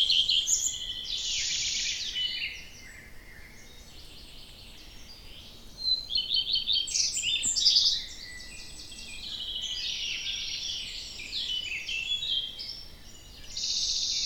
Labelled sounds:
Common Redstart (Phoenicurus phoenicurus)
- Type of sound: song